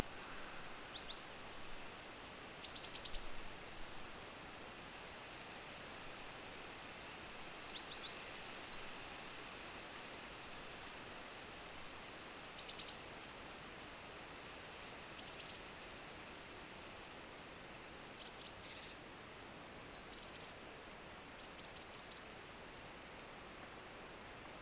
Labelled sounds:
Great Tit (Parus major)
- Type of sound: call
- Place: Dubrava, Brescki rajon, Brest Region, Belarus
- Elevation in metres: 160
- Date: 2021-10-09 15:05
- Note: What do you think, it is Great Tit?